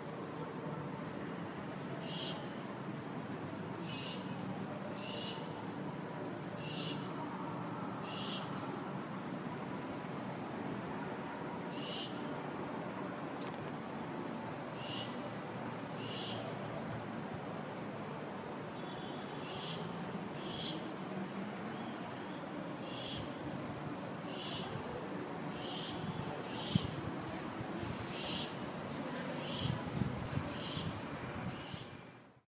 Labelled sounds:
American Barn Owl (Tyto furcata)
- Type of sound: song